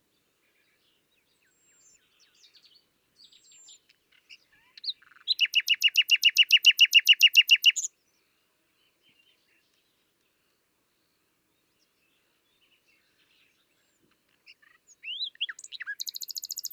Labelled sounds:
Common Nightingale (Luscinia megarhynchos)
- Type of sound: song